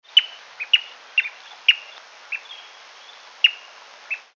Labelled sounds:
Small-billed Elaenia (Elaenia parvirostris)
- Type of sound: call
- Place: Quebrada El Gallinato, Salta, Argentina
- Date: 1999-11-20